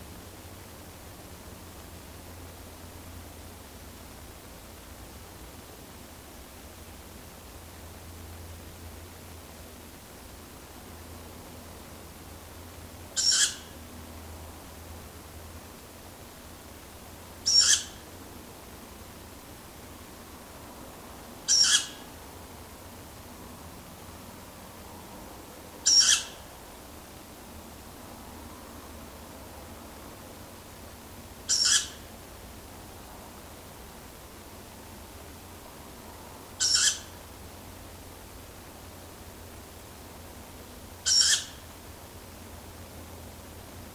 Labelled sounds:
Tawny Owl (Strix aluco)
- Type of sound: begging call